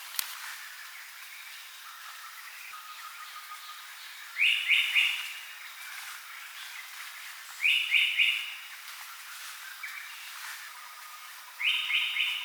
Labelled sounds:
Dusky Long-tailed Cuckoo (Cercococcyx mechowi)
- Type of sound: song
- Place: Kanyanchu, Kibale Forest, Uganda
- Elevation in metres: 1400
- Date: 2018-07-31 15:00